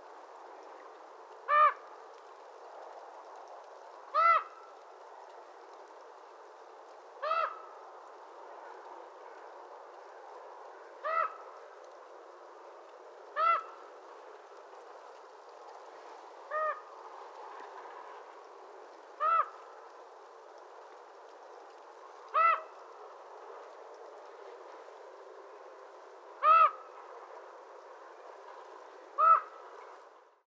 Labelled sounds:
Northern Raven (Corvus corax)